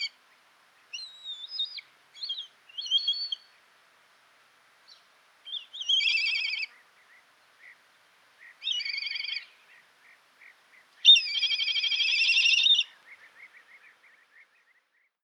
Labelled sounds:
Black Kite (Milvus migrans)
- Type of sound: begging call